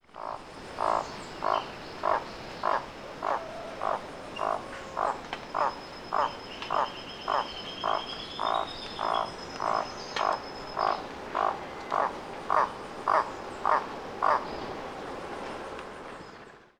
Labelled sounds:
Crimson-rumped Toucanet (Aulacorhynchus haematopygus)
- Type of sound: call, beggining call
- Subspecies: sexnotatus
- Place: Reserva Natural río Ñambí, Vereda el Barro, Altaquer, Barbacoas, Nariño., Colombia
- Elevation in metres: 1300
- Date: 2014-01-28 07:42